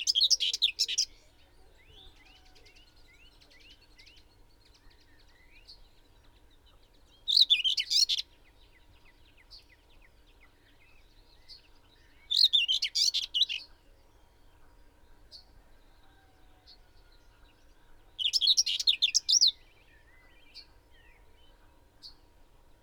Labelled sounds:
Common Whitethroat (Curruca communis)
- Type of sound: song